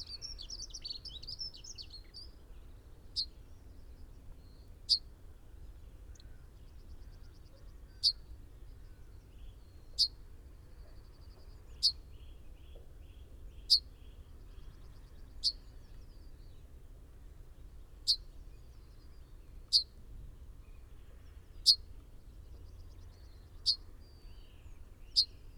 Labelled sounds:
Yellowhammer (Emberiza citrinella)